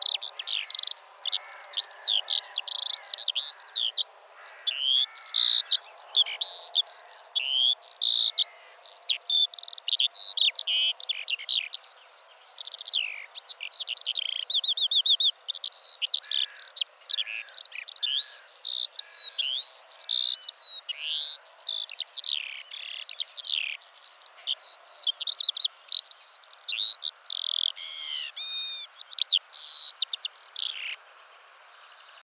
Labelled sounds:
Eurasian Skylark (Alauda arvensis)
- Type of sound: song